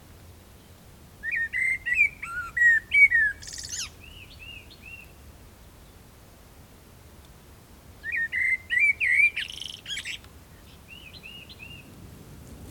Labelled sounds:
Common Blackbird (Turdus merula)
- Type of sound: song
- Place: Arrondissement de Castellane (near Vergons), Alpes-de-Haute-Provence, Provence-Alpes-Côte d'Azur, France
- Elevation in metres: 1700
- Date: 2022-05-13 07:57